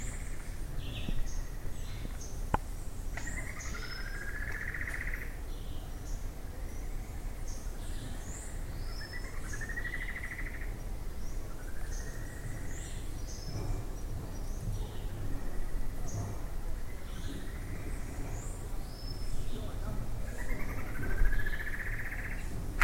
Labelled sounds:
Pectoral Antwren (Herpsilochmus pectoralis)
- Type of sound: song
- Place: Natal, Natal, Rio Grande do Norte, Brazil
- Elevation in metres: 50
- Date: 2014-11-28 07:00
- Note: Parque das Dunas